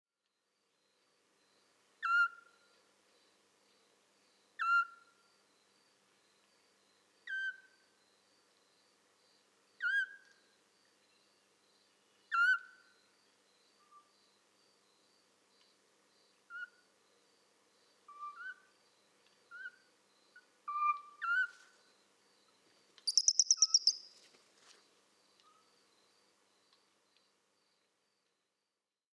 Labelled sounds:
Eurasian Scops Owl (Otus scops)
- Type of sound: call, duet, song
- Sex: female, male
- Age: adult
- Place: El Baix Camp (near Riudecols), Tarragona, Catalunya, Spain
- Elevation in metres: 320
- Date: 2023-04-17 03:30